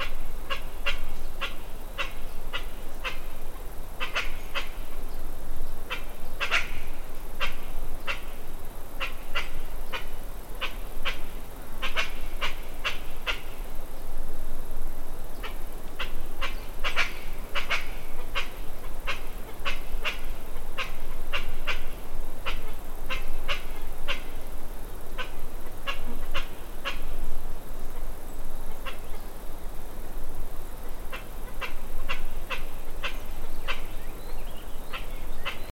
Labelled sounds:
Speckled Chachalaca (Ortalis guttata)
- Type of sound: call